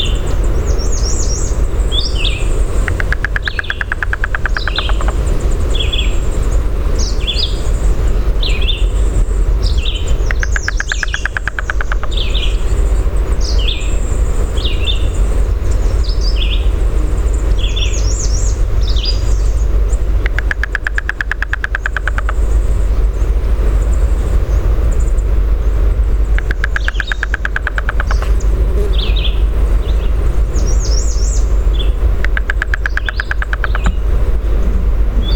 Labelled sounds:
Yellow-billed Cuckoo (Coccyzus americanus)
- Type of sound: call